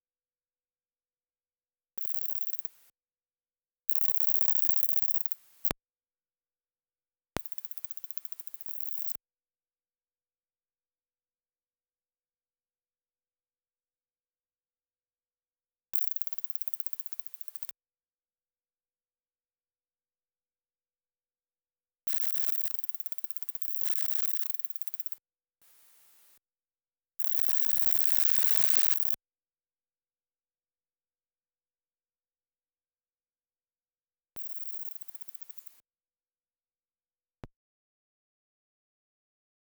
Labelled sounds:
Eurasian meadow katydid (Conocephalus dorsalis)
- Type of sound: calling song